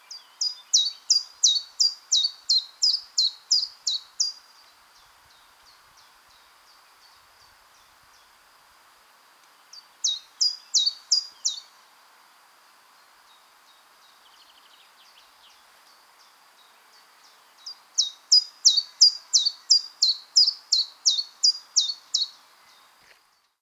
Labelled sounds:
Common Chiffchaff (Phylloscopus collybita)
- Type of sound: song